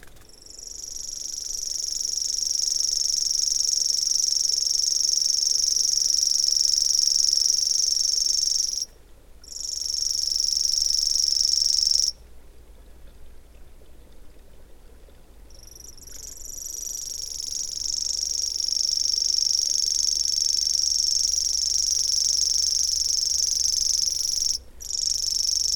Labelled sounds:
Common Grasshopper Warbler (Locustella naevia)
- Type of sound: song